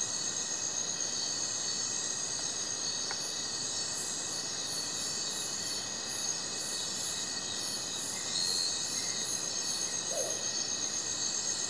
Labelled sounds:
Mottled Owl (Strix virgata)
- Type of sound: song